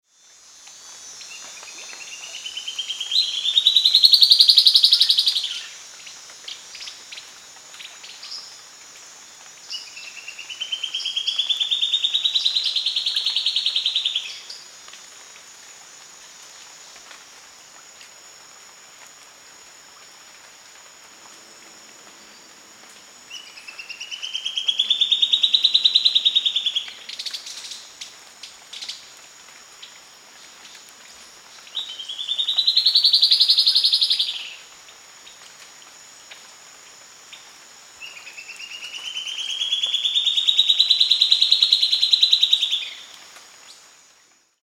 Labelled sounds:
Silvered Antbird (Sclateria naevia)
- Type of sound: song
- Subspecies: naevia
- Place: Mana, Acarouany river, French Guiana
- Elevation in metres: 5
- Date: 2009-01-04